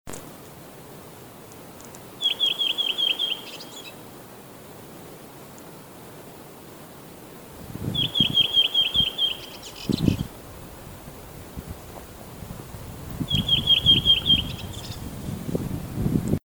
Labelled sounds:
Redwing (Turdus iliacus)
- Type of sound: song
- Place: Niskanpää Övertorneå, Norrbotten County, Sweden
- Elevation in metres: 70
- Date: 2013-05-25 22:00